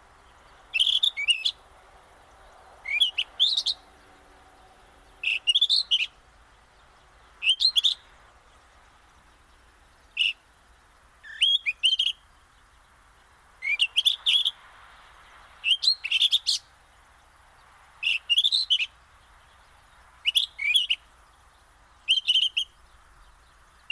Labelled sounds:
Rufous-tailed Scrub Robin (Cercotrichas galactotes)
- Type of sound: song